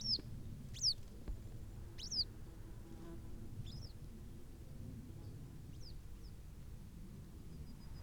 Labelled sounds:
Western Yellow Wagtail (Motacilla flava)
- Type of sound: flight call
- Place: Ryedale District (near West Lutton), North Yorkshire, England, United Kingdom
- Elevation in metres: 120
- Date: 2014-07-21 06:25